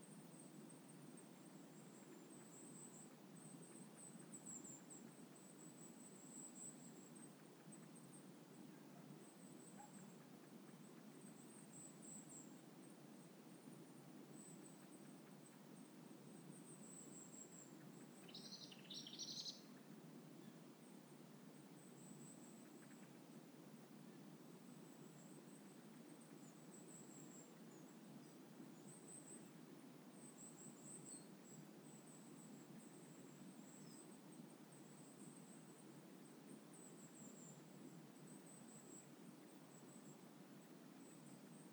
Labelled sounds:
Goldcrest (Regulus regulus)
- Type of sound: call